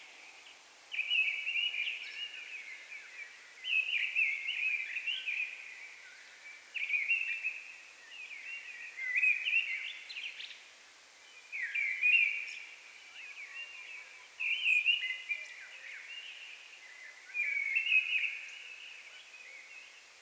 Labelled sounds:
Mistle Thrush (Turdus viscivorus)
- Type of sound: song